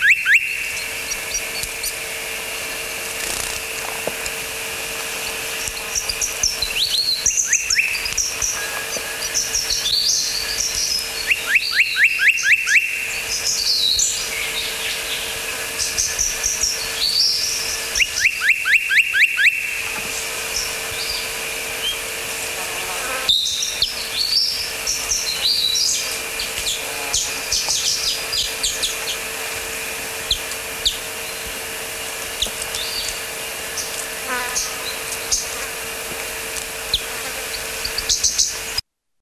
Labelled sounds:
White-throated Treecreeper (Cormobates leucophaea)
- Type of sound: song